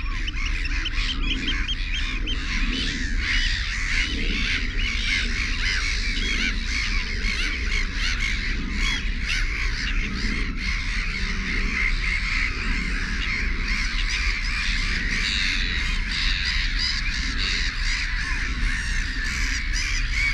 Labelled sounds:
Black-headed Gull (Chroicocephalus ridibundus)